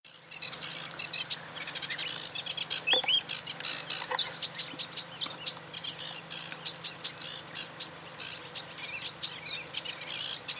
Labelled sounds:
Sedge Warbler (Acrocephalus schoenobaenus)
- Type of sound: song
- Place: La Teste-de-Buch, Gironde, Aquitaine Limousin Poitou-Charentes, France
- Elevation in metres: 0
- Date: 2016-04-28 09:00
- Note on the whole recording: A few meters from my position, in some Baccharis halimifolia